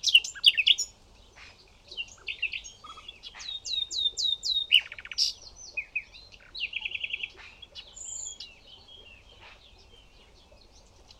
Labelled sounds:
Common Nightingale (Luscinia megarhynchos)
- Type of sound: song